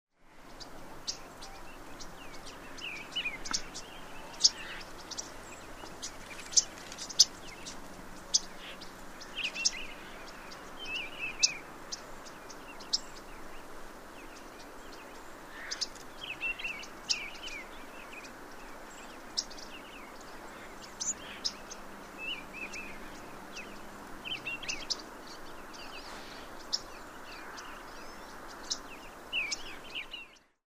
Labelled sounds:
Audubon's Warbler (Setophaga auduboni)
- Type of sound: call
- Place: Chiabal, Huehuetenango, Guatemala
- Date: 2024-02-17 06:00